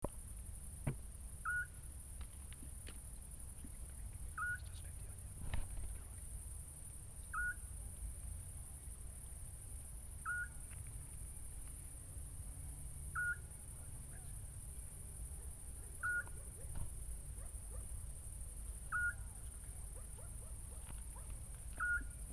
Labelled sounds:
Eurasian Scops Owl (Otus scops)
- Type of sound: call
- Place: Osona (near Sant Hipòlit de Voltregà), Barcelona, Catalunya, Spain
- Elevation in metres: 550
- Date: 2019-07-14 01:05